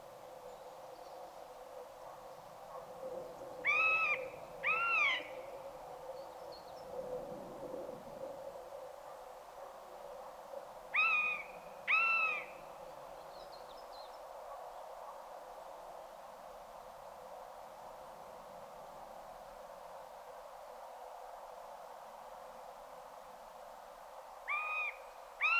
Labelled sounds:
Eurasian Jay (Garrulus glandarius)